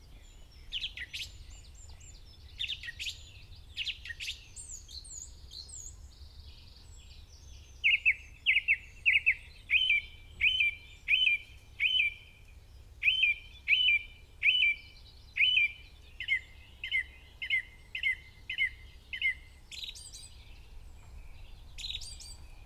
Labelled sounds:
Song Thrush (Turdus philomelos)
- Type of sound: song